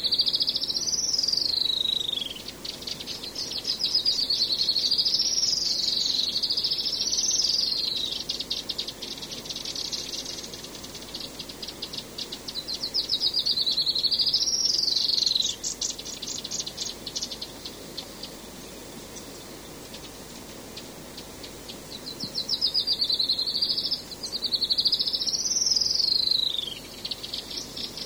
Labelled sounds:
Pale-legged Warbler (Myiothlypis signata)
- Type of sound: call